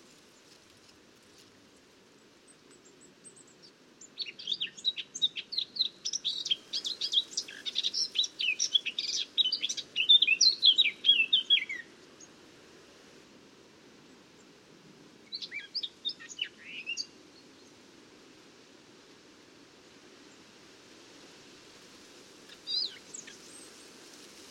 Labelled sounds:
Eurasian Blackcap (Sylvia atricapilla)
- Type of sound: song